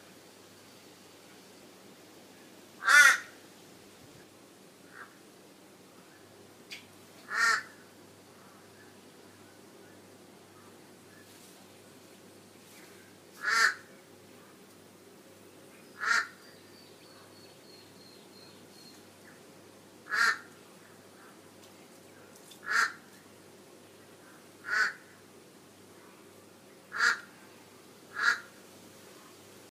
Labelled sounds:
Torresian Crow (Corvus orru)
- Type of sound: call